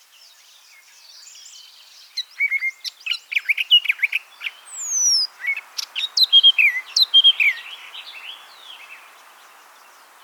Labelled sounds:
White-throated Robin-Chat (Cossypha humeralis)
- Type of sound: song